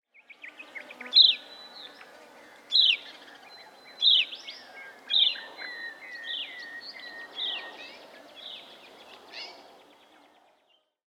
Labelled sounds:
Horsfield's Bronze Cuckoo (Chrysococcyx basalis)
- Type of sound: call
- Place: Nombinnie Nature Reserve, New South Wales, Australia
- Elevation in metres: 160
- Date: 2021-10-08 08:30